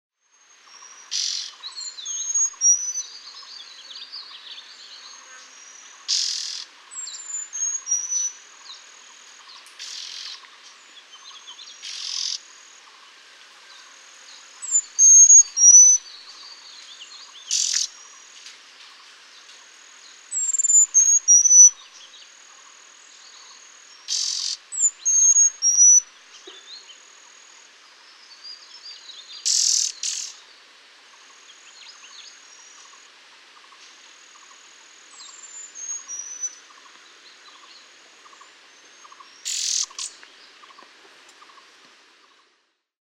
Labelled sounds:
Small Niltava (Niltava macgrigoriae)
- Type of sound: call, song
- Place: Eagle Nest, Sessni area and lower, Arrunachal Pradesh, India
- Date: 2018-04-02 09:00